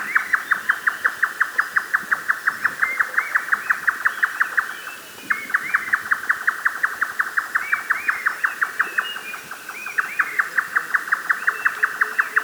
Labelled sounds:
Grey Nightjar (Caprimulgus jotaka)
- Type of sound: song